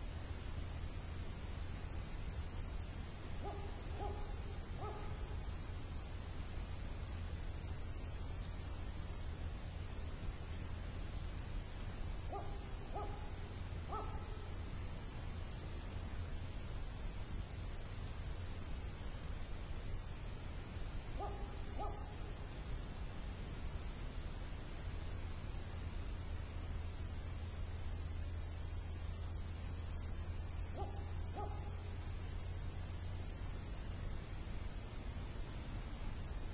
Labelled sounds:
Ural Owl (Strix uralensis)
- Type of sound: alarm call